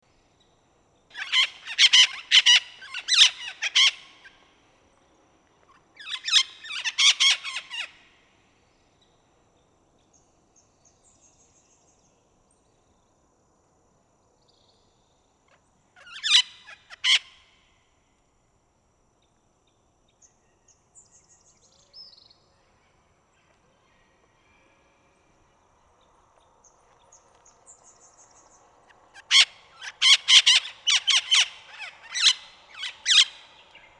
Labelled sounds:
Cuban Amazon (Amazona leucocephala)
- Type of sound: call
- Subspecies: bahamensis
- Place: The Y, South Abaco, Bahamas
- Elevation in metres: 10
- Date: 2016-05-19 07:20
- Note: calls from a pair of birds perched high in tall, open pine forest